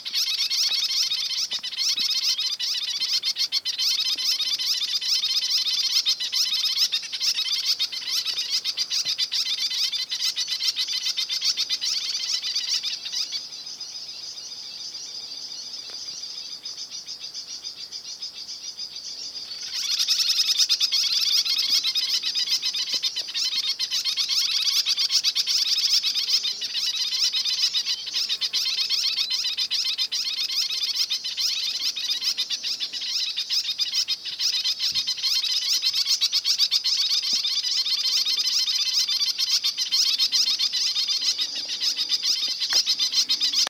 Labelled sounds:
Roberts's Warbler (Oreophilais robertsi)
- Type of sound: call
- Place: Nyanga, Manicaland, Zimbabwe
- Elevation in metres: 2300
- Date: 2015-05-19 11:00
- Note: Typical calls produced by a small group of birds